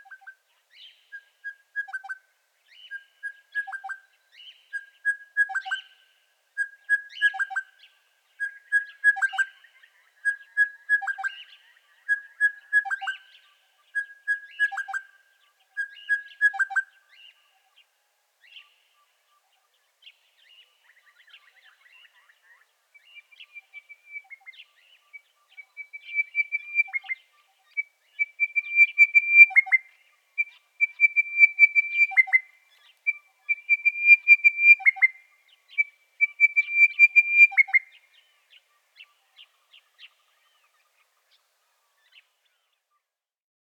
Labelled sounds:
Crested Bellbird (Oreoica gutturalis)
- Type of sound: song